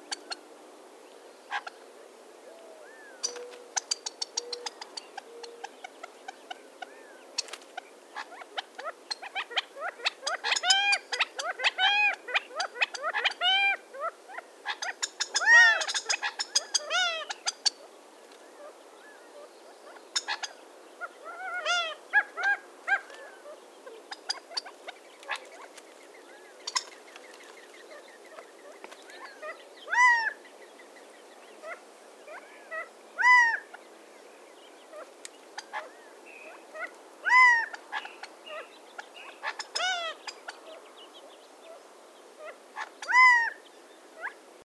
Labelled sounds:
Gambel's Quail (Callipepla gambelii)